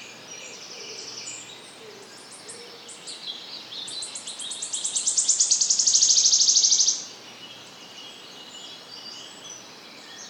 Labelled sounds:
Wood Warbler (Phylloscopus sibilatrix)